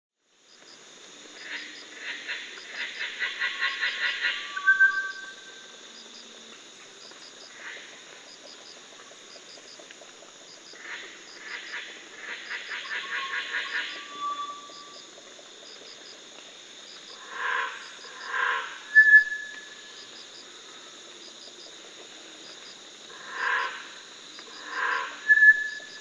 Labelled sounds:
Bornean Black Magpie (Platysmurus aterrimus)
- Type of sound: call
- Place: Kawag Danum, Sabah, Borneo, Malaysia
- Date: 2017-02-16 07:00